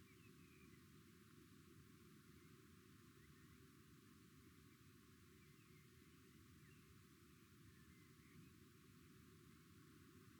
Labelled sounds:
Common Blackbird (Turdus merula)
- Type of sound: dawn song